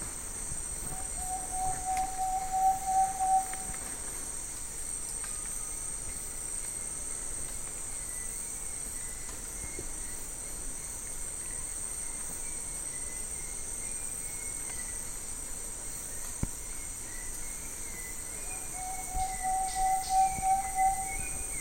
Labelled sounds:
Thrush-like Antpitta (Myrmothera campanisona)
- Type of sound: song
- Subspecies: campanisona
- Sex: female, male
- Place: Sistemas de Trilhas do PPBio, Parque Nacional do Viruá, Caracaraí, Roraima, Brazil
- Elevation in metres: 80
- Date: 2015-07-14 15:00
- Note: in terra firme forest, interesting mechanical clicking at the end